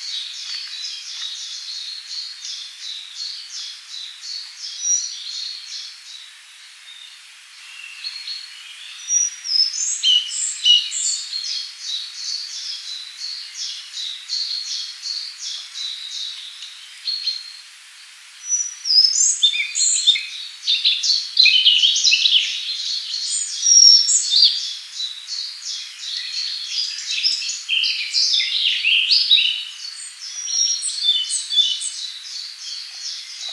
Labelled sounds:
Collared Flycatcher (Ficedula albicollis)